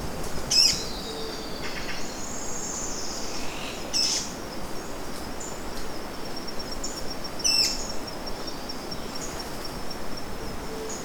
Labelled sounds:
Buff-browed Foliage-gleaner (Syndactyla rufosuperciliata)